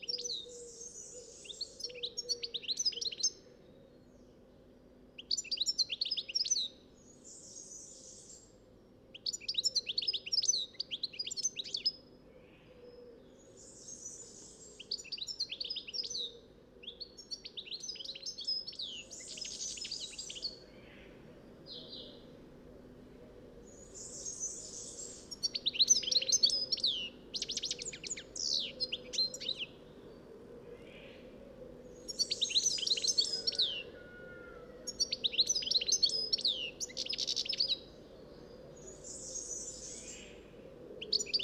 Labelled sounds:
European Goldfinch (Carduelis carduelis)
- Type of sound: song